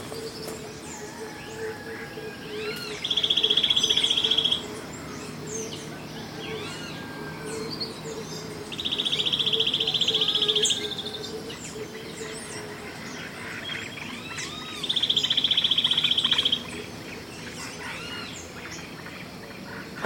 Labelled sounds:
Trilling Gnatwren (Ramphocaenus melanurus)
- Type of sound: song
- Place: Altamira, Barinas, Venezuela
- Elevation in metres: 120
- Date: 2005-02-14 00:00